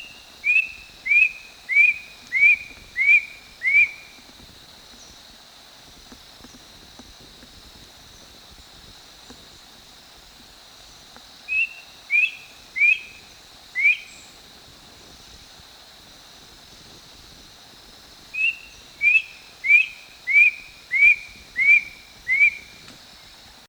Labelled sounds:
Rusty-breasted Cuckoo (Cacomantis sepulcralis)
- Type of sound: song